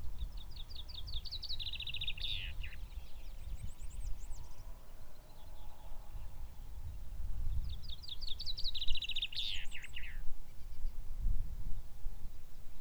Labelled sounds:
Common Chaffinch (Fringilla coelebs)
- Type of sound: song